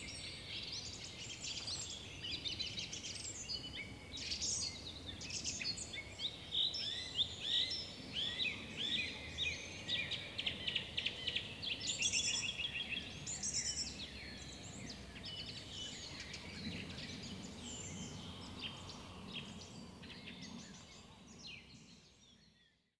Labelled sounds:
Song Thrush (Turdus philomelos)
- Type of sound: song